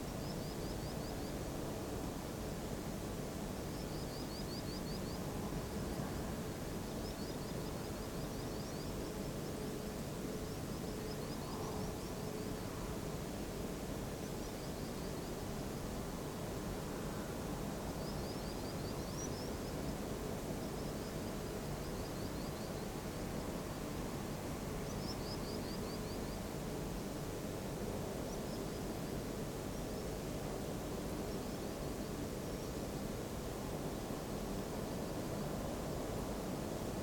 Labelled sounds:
Common Sandpiper (Actitis hypoleucos)
- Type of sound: nocturnal flight call